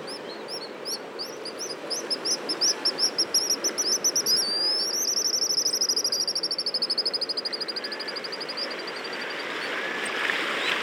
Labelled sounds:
Pigeon Guillemot (Cepphus columba)